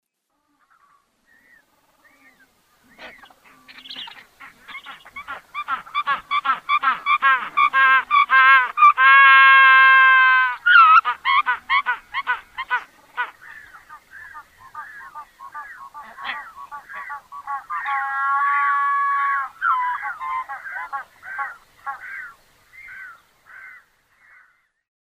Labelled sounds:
Magellanic Penguin (Spheniscus magellanicus)
- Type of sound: song
- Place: Isla Martillo (Estancia Harberton), provincia Tierra del Fuego, Argentina
- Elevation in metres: 3
- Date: 2008-01-31
- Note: Songs of two individuals (three inclusive). Chiks on the background